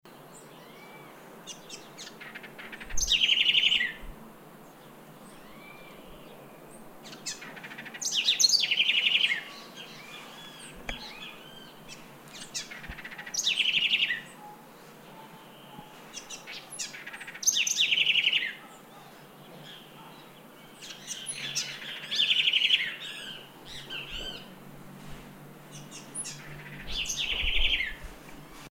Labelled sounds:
House Wren (Troglodytes aedon)
- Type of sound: call, song
- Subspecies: musculus
- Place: Interlagos, São Paulo, Brazil
- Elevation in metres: 800
- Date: 2010-09-02 11:00